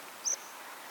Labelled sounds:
Water Pipit (Anthus spinoletta)
- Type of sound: call, flight call
- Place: Arrondissement de Cherbourg (near Vicq-sur-Mer), Manche, Normandy, France
- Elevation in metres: 0
- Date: 2022-11-14 10:30